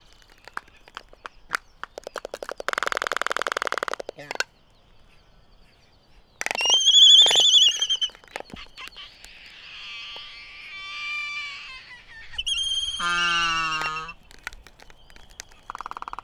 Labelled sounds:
Laysan Albatross (Phoebastria immutabilis)
- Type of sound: duet, song
- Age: adult
- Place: Brackish Seep, Sand Island, Midway Atoll, United States
- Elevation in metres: 10
- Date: 2022-04-03 12:00
- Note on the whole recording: Two young adults practicing their courtship dance and vocalization